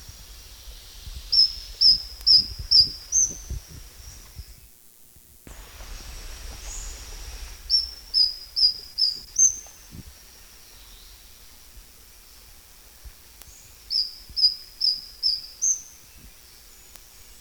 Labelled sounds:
Esmeraldas Antbird (Sipia nigricauda)
- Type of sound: song